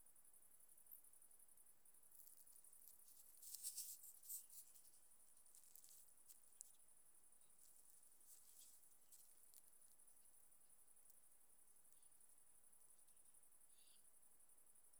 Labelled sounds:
Tessellana tessellata
- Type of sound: calling song
- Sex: male
- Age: adult
- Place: (Aragon – Huesca); Pedruel; road verge, 25VII2021 loc 1, Spain
- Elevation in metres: 635
- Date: 2021-07-25 23:30